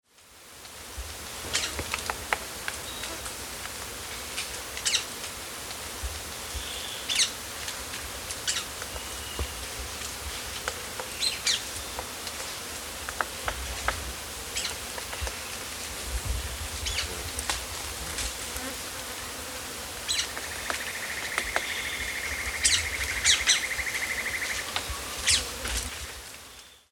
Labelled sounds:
Red-rumped Woodpecker (Veniliornis kirkii)
- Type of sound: call, feeding calls, taps
- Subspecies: cecilii
- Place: Los Ríos: Jauneche, Ecuador
- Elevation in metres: 70